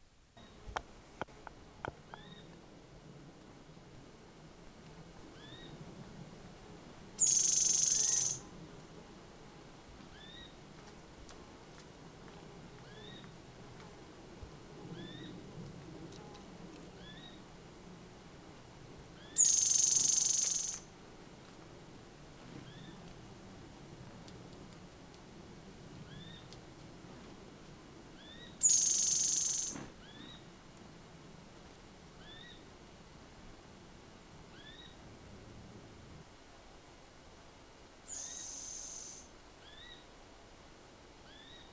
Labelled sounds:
White-sided Flowerpiercer (Diglossa albilatera)
- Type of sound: trill